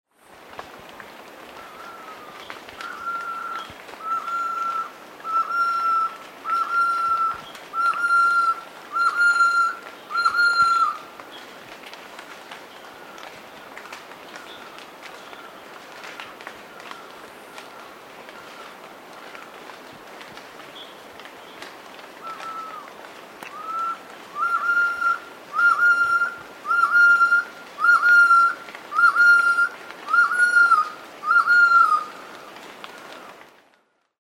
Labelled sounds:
Golden-headed Quetzal (Pharomachrus auriceps)
- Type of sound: song
- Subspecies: auriceps
- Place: Reserva Los Cedros, Imbabura, Ecuador
- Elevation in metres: 1630
- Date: 2008-06-19 14:10